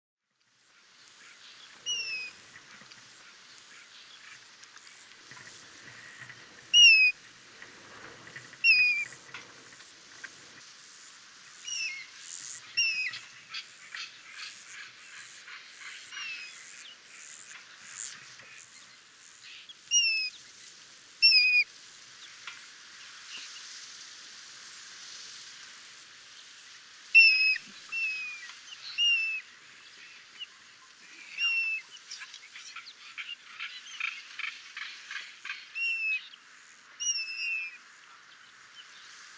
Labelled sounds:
African Grey Hornbill (Lophoceros nasutus)